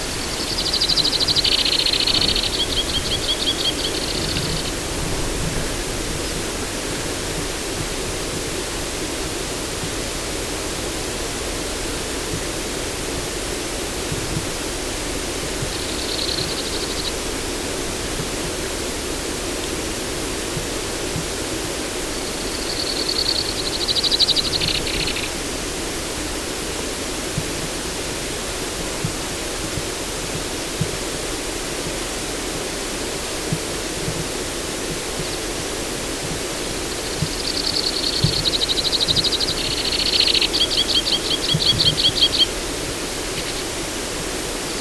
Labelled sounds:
Two-barred Crossbill (Loxia leucoptera)
- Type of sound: song
- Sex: male
- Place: Enterprise Road, Stop 6, near Lac la Hache, Cariboo, British Columbia, Canada
- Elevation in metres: 900
- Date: 2019-04-01 10:27
- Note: Songs heard in an area with extensive Douglas-firs that were laden with cones. Equipment: Sony PCM-M10, Sennheiser ME62, and a Telinga 22 inch parabola